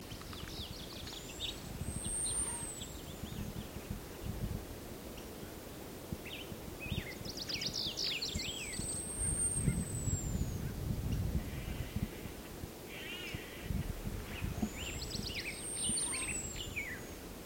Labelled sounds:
Costa's Hummingbird (Calypte costae)
- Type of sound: flight call
- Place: Barley Flats Road, San Gabriel Mountains, Los Angeles County, California, United States
- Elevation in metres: 1400
- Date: 2016-04-29 07:46
- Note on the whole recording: Recorded in an area of chaparral that burned extensively in 2009. The hummingbirds were feeding on flowering penstemon along the road. Originally I thought these were sounds of the wings but, according to the Sibley guide, these are actually the sounds from the bird's voice. I did not see it while it was making these sounds--only afterward when it was feeding at the flowers. Equipment: Sony PCM-M10 recorder and a Sennheiser MKE-400 microphone. Modifications to the file: cropped. Recorded very shortly before the batteries in the recorder quit